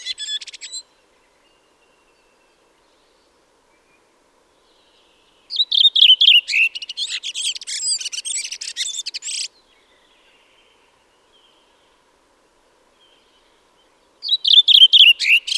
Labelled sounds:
Redwing (Turdus iliacus)